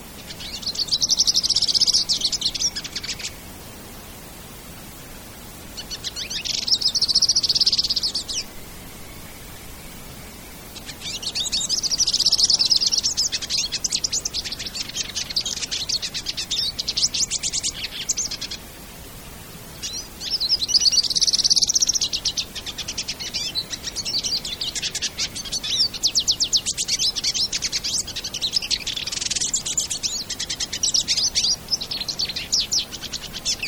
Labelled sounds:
Hooded Siskin (Spinus magellanicus)
- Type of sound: song